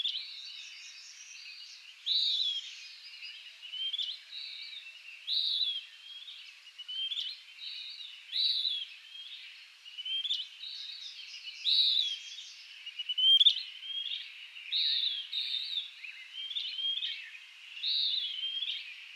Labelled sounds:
Western Wood Pewee (Contopus sordidulus)
- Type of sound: dawn song